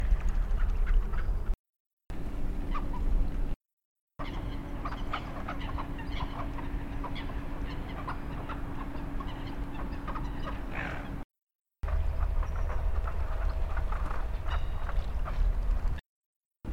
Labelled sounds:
Tufted Duck (Aythya fuligula)
- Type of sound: call
- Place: Kreuzlingen, Kreuzlingen, Thurgau, Switzerland
- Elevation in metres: 400
- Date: 2016-12-23 00:00
- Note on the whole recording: This is a collection of short recordings of quiet social calls from tufted ducks. The recordings were chosen to represent a range of different variations of this kind of call. All recordings are from the same location and day and might be part of other recordings that I've uploaded from that day. Amongst those other recordings there are longer ones, giving more context to these short ones. To ascertain species ID I recorded flocks that consisted of only tufted ducks, but in most cases I couldn't see which individual the call came from. There might have been a few individuals of e.g. common pochard around, but not close by. Therefore species ID is fairly certain, but not 100 %. Time of day unknown (not at night)